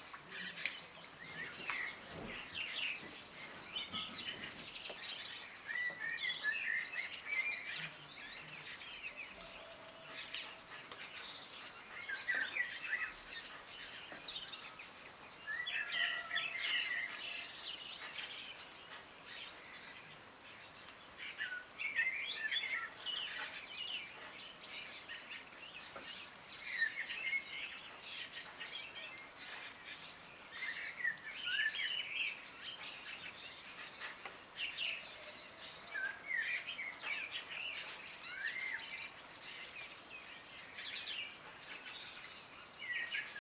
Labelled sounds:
Common Blackbird (Turdus merula)
- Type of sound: song